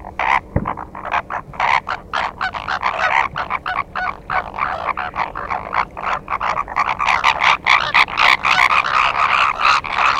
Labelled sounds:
Greater Flamingo (Phoenicopterus roseus)
- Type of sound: call